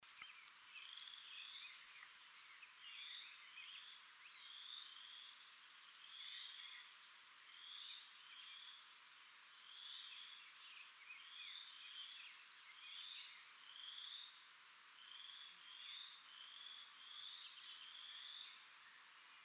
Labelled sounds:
American Yellow Warbler (Setophaga aestiva)
- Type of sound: song
- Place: Cranberry Lake Park, Oakland County, Michigan, United States
- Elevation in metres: 300
- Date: 2016-05-03 11:00
- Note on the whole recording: Frogs and other birds in background